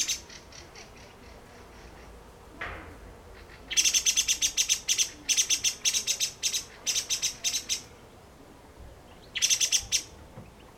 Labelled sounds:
Song Thrush (Turdus philomelos)
- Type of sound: alarm call